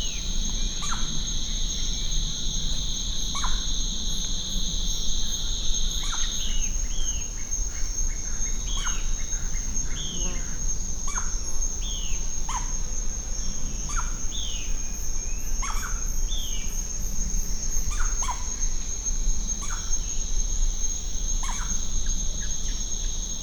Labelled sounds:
Stresemann's Bristlefront (Merulaxis stresemanni)
- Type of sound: call